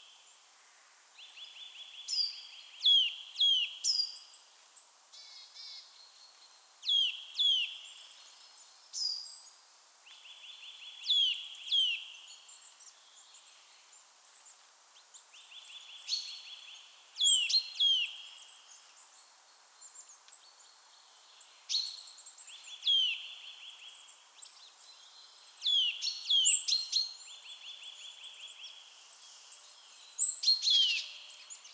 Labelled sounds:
Eurasian Nuthatch (Sitta europaea)